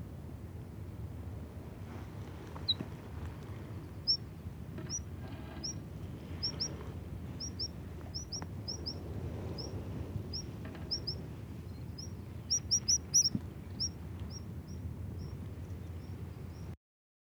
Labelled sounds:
Bluethroat (Luscinia svecica)
- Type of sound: song